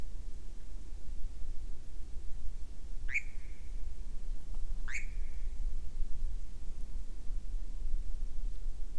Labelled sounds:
European Nightjar (Caprimulgus europaeus)
- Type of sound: flight call
- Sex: male
- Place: Bishops Wood, near Chipnall, Shropshire/Staffordshire, England, United Kingdom
- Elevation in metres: 140
- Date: 2020-05-27 22:00